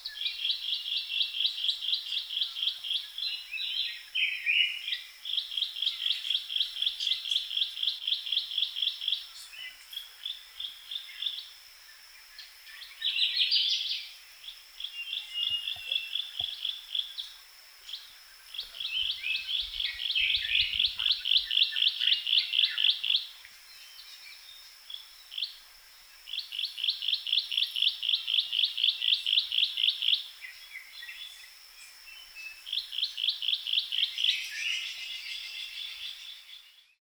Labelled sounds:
Buff-throated Apalis (Apalis rufogularis)
- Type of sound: song